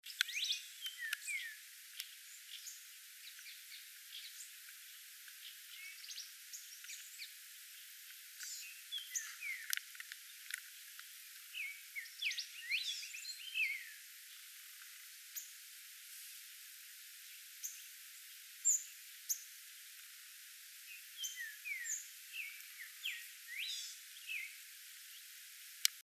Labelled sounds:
Streaked Saltator (Saltator striatipectus)
- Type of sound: call, flight call, song
- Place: Alto Barrantes, Santiago, San Ramón, Provincia de Alajuela, Costa Rica
- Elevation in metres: 1200
- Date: 2018-05-14 14:30